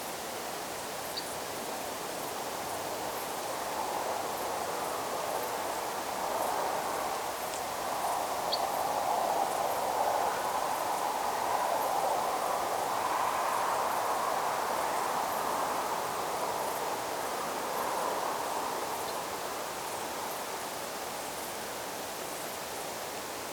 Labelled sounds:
Ortolan Bunting (Emberiza hortulana)
- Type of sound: nocturnal flight call
- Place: Chassey, Côte-d'Or, Bourgogne-Franche-Comté, France
- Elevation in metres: 320
- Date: 2022-08-28 02:09